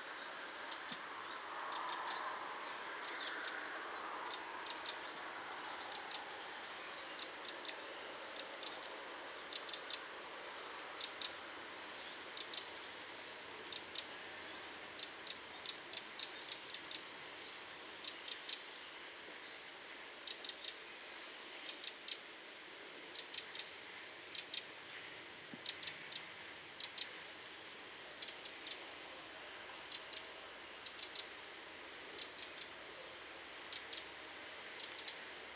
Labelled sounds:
Eurasian Wren (Troglodytes troglodytes)
- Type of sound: alarm call